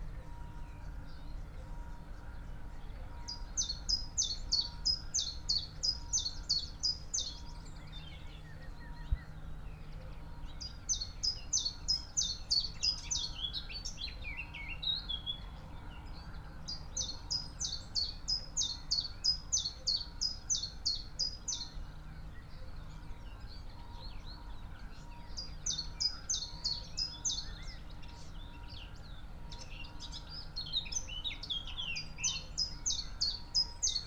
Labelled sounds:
Eurasian Blackcap (Sylvia atricapilla)
- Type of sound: song